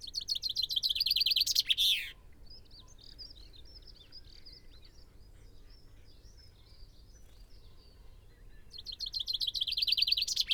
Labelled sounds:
Common Chaffinch (Fringilla coelebs)
- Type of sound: song